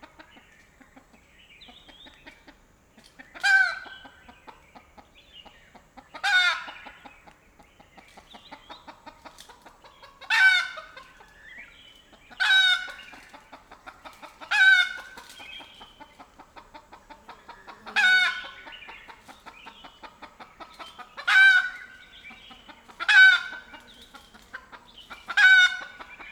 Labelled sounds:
Red Junglefowl (Gallus gallus)
- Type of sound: call